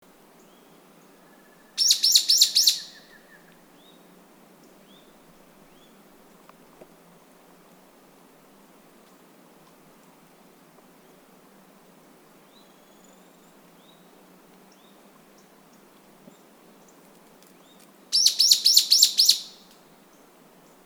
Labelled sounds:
Black-billed Scythebill (Campylorhamphus falcularius)
- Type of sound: alarm call
- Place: Monte Alegre, Telêmaco Borba, Paraná, Brazil
- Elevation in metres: 850
- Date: 2013-07-16 06:30